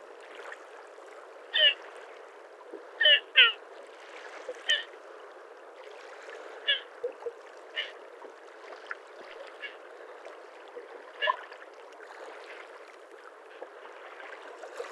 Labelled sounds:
Titicaca Grebe (Rollandia microptera)
- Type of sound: call